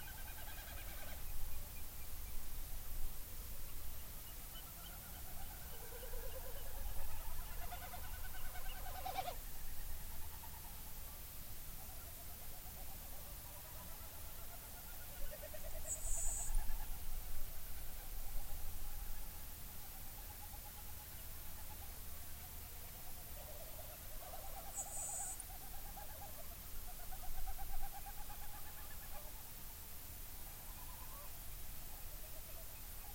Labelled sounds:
Wilson's Snipe (Gallinago delicata)